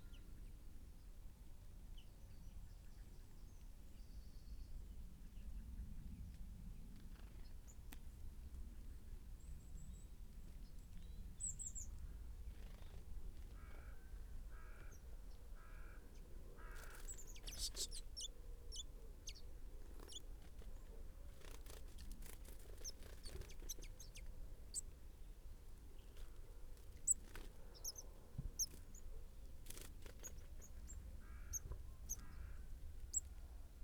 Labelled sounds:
Eurasian Blue Tit (Cyanistes caeruleus)
- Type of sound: call